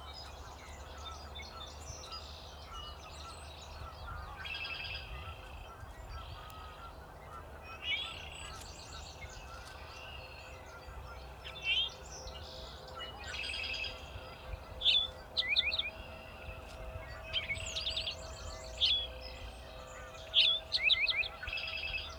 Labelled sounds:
Eastern Towhee (Pipilo erythrophthalmus)
- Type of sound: song